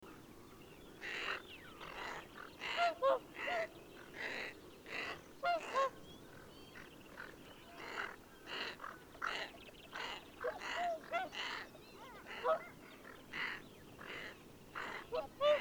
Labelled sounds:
Greater Scaup (Aythya marila)
- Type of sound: call
- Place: Mývatn, Iceland
- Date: 2011-05-30 06:27